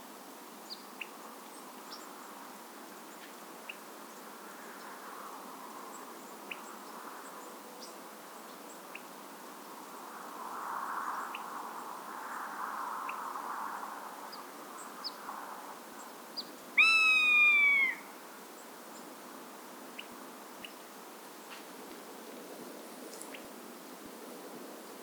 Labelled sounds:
Rough-legged Buzzard (Buteo lagopus)